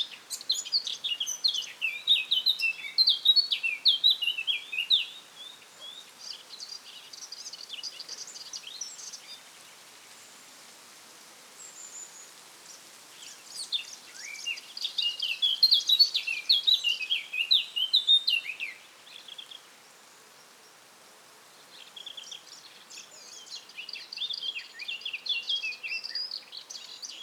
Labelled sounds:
Eurasian Blackcap (Sylvia atricapilla)
- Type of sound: song